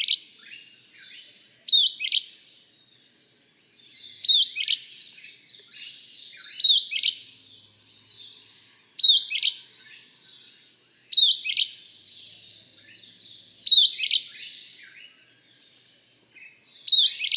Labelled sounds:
Sulphur-bellied Flycatcher (Myiodynastes luteiventris)
- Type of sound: dawn song